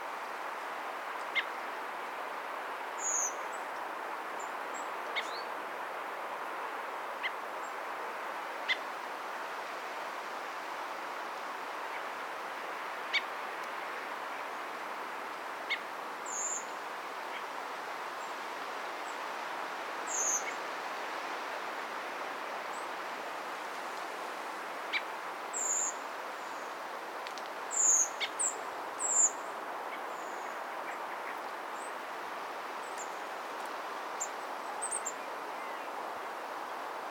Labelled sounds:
Redwing (Turdus iliacus)
- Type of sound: call